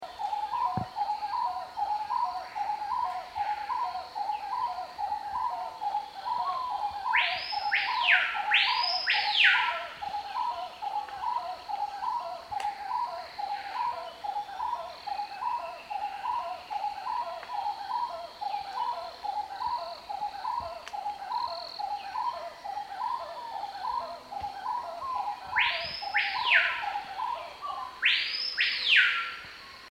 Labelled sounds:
Marbled Wood Quail (Odontophorus gujanensis)
- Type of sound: song
- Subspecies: gujanensis
- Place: Parauapebas, State of Pará, Brazil
- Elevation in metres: 200
- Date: 2019-09-25 06:30